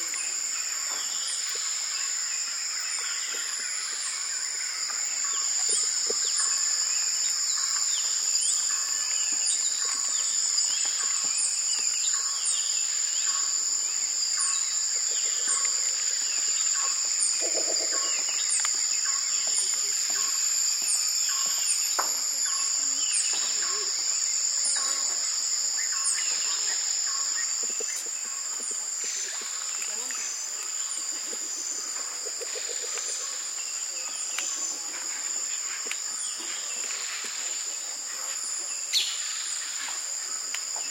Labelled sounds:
Band-tailed Nighthawk (Nyctiprogne leucopyga)